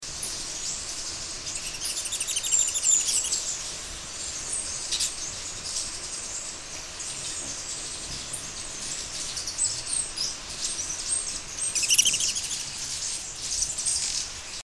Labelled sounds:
Purple-bibbed Whitetip (Urosticte benjamini)
- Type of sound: call
- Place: Tandayapa Bird Lodge, Tandayapa Valley, Pichincha, Ecuador
- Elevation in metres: 1750
- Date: 2011-08-28 06:30
- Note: natural vocalization; the laughing chatter series once at the beginning of the cut and once at the end. These were from a female plumaged bird sitting near some feeders; the second call series given as she chased a male bird